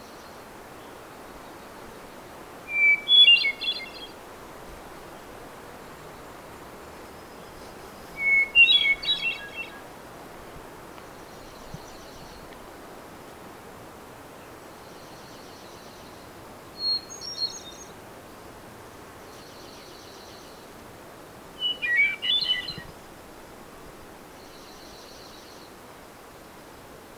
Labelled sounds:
Hermit Thrush (Catharus guttatus)
- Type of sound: song